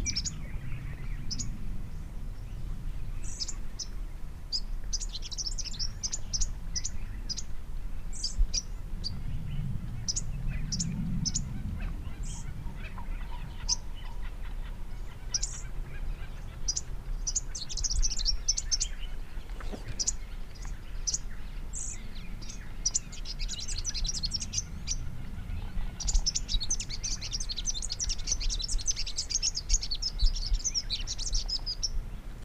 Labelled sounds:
Eastern Miombo Sunbird (Cinnyris manoensis)
- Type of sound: song